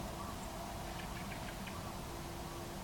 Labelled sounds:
Fieldfare (Turdus pilaris)
- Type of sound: flight call
- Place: Hasselt, Zwartewaterland, Overijssel, Netherlands
- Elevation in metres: 0
- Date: 2019-10-18 02:00